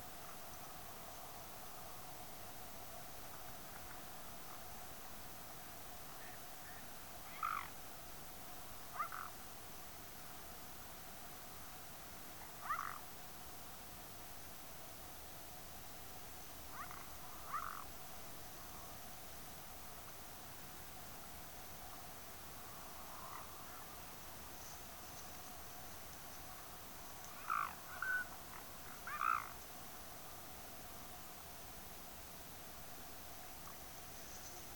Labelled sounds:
Mute Swan (Cygnus olor)
- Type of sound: call